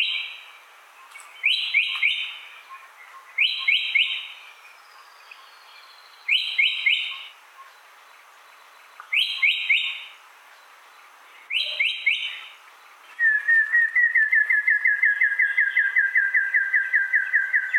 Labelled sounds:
Dusky Long-tailed Cuckoo (Cercococcyx mechowi)